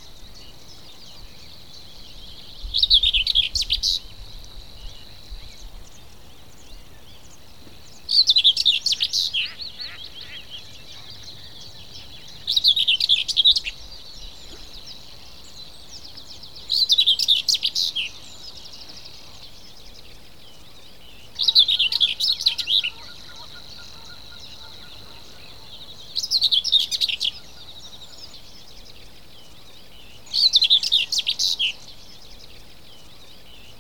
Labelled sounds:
Common Whitethroat (Curruca communis)
- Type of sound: song